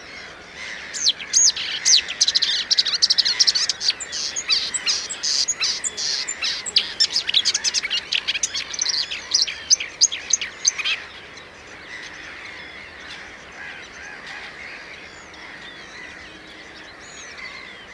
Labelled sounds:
Marsh Warbler (Acrocephalus palustris)
- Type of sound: song